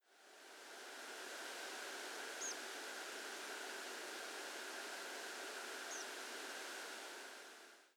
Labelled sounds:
Tree Pipit (Anthus trivialis)
- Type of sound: call, flight call
- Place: Tychy Hetmańska (near Tychy), Tychy, śląskie, Poland
- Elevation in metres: 260
- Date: 2019-08-25 04:43
- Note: Nocturnal recording in the city, high pass filter 3000 Hz 6 dB, low pass filter 8000 Hz 12 dB, ZOOM H1